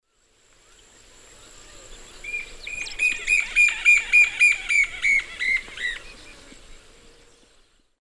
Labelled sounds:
Pacific Hornero (Furnarius cinnamomeus)
- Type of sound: duet
- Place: Manabí: La Segua marsh (Chone lakes), Ecuador
- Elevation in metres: 20